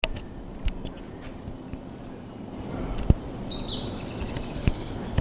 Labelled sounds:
Violet Cuckoo (Chrysococcyx xanthorhynchus)
- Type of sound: song
- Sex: male
- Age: adult
- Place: Dairy Farm nature Park, Singapore
- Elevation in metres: 40
- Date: 2022-05-14 08:38
- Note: Two males fighting each other. Song heard when perched and in flight